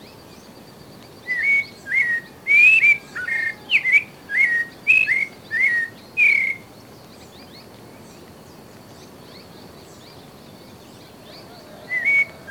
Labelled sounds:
Ecuadorian Thrush (Turdus maculirostris)
- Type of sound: song